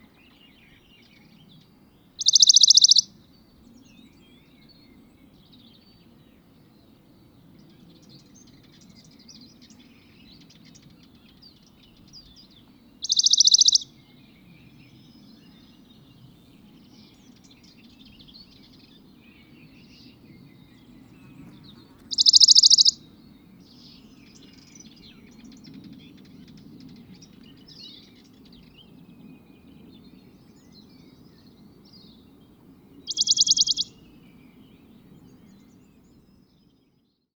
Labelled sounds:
Western Bonelli's Warbler (Phylloscopus bonelli)
- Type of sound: song